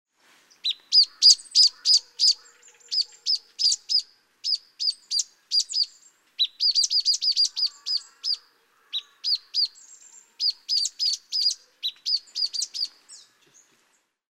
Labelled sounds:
Bar-throated Minla (Actinodura strigula)
- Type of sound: call
- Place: Chopta, Kedarnath NP, Uttarakhand, India
- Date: 2019-04-18 06:30